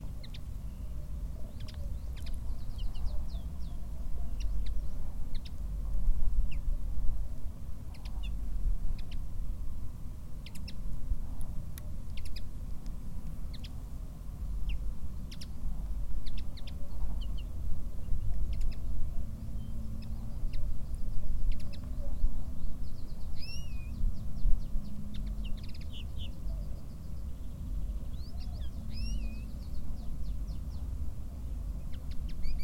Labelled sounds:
Common Linnet (Linaria cannabina)
- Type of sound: call, song
- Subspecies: meadewaldoi
- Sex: male
- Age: adult
- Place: El Charcón (La Laguna/El Rosario), Tenerife, Canary Islands, Spain
- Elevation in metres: 700
- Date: 2024-02-17 15:00
- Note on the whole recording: The bird was close to my position